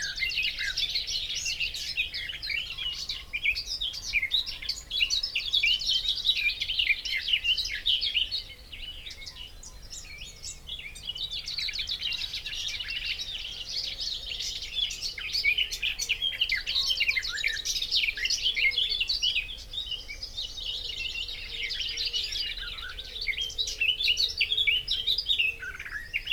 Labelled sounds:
Garden Warbler (Sylvia borin)
- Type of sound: song